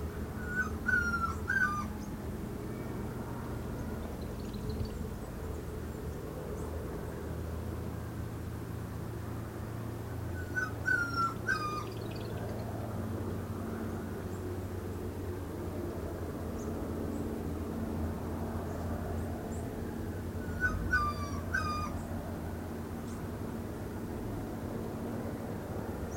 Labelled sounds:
Chestnut-crowned Antpitta (Grallaria ruficapilla)
- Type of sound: song